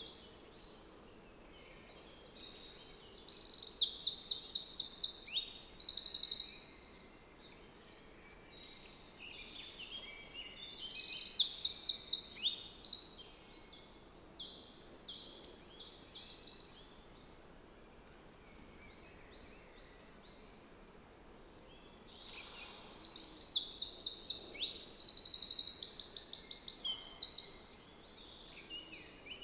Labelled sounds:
Eurasian Wren (Troglodytes troglodytes)
- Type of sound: song